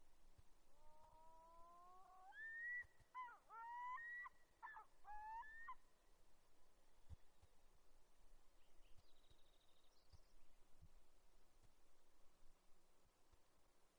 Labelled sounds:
Pacific Loon (Gavia pacifica)
- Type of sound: call
- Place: Pamitchtuk Lake, Alaska, United States
- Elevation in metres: 565
- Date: 2019-06-16
- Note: Site located above the northern shoreline of Pamitchtuk Lake, about 45 meters from the shore. The slope above the site was thick with low vegetation. Soil between the shore and the microphone was very soft, fine textured, and muddy. Viereck Class II.C.1.a. Closed Low Dwarf Birch Scrub